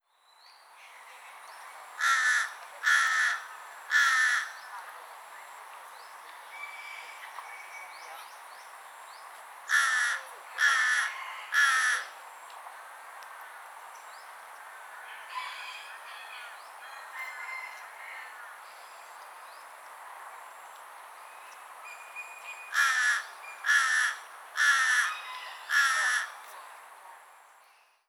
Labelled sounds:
Large-billed Crow (Corvus macrorhynchos)
- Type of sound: call
- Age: adult
- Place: Queen Sirikit Park (near Bangkok), Chatuchak, Bangkok, Thailand
- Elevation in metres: 0
- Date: 2023-11-12 08:00